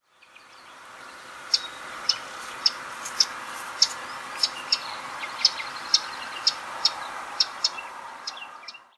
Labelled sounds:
Subalpine Warbler (Sylvia cantillans)
- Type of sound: call
- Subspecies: cantillans
- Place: San Casciano dei bagni, Provincia di Siena, Toscana, Italy
- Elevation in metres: 320
- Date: 2018-04-27 17:00